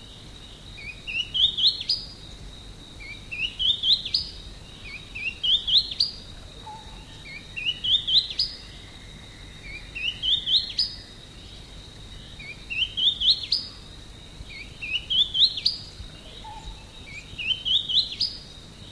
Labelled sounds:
Grey-throated Leaftosser (Sclerurus albigularis)
- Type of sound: song